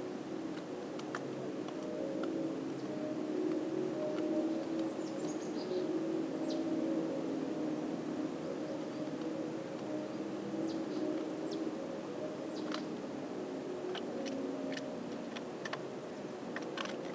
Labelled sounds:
Great Spotted Woodpecker (Dendrocopos major)